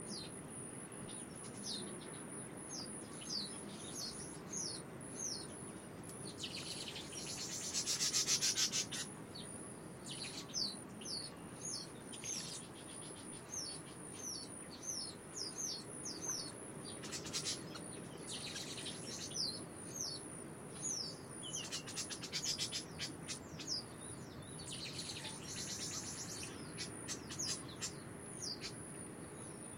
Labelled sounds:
Orange Weaver (Ploceus aurantius)
- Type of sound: begging call, song
- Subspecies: aurantius
- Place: Grand-Bassam, Sud-Comoé, Ivory Coast
- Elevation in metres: 0
- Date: 2017-01-11 10:30
- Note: A small colony of 2-3 nests built just above a pond, not far from the sea